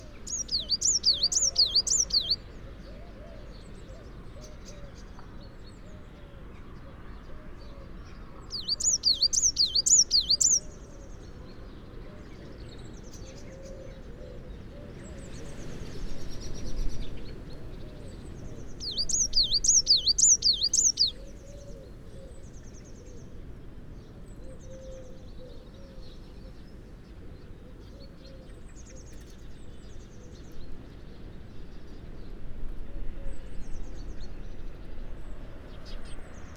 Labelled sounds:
Coal Tit (Periparus ater)
- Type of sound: call
- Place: Ryedale District (near Helperthorpe), North Yorkshire, England, United Kingdom
- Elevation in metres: 80
- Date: 2018-01-27 07:57